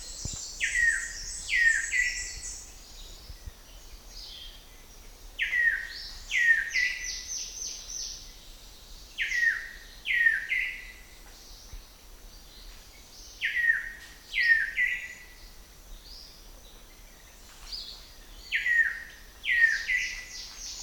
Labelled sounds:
African Emerald Cuckoo (Chrysococcyx cupreus)
- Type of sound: song
- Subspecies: insularum
- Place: Bom Successo, Sao Tome
- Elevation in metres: 1200
- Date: 2016-08-16 06:30